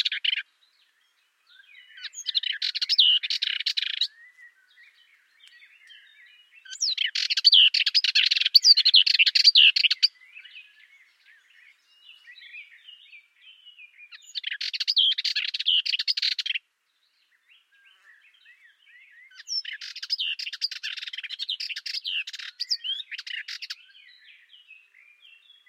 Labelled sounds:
Sardinian Warbler (Curruca melanocephala)